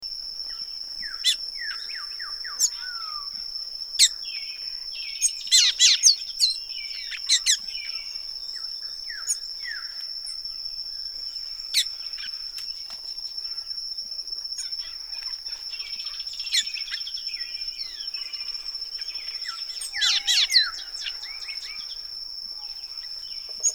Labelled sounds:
Black-and-white Seedeater (Sporophila luctuosa)
- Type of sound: call
- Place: Wildsumaco, 5km NW Guagua Sumaco, Napo, Ecuador
- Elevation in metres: 1300
- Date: 2011-01-27 17:20
- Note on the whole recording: natural vocalization; calls (and partial song?) from a male plumaged bird that was part of a large monotypic flock